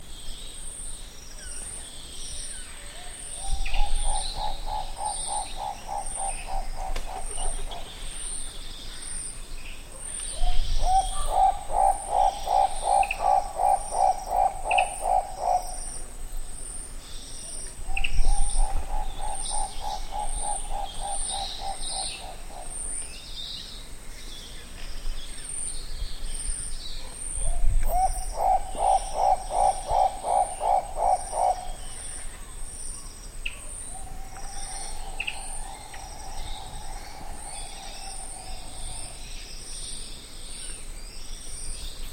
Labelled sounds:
Yellow-billed Turaco (Tauraco macrorhynchus)
- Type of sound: call
- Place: Bobiri Butterfly Reserve, Ghana
- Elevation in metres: 240
- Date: 2016-11-21 07:00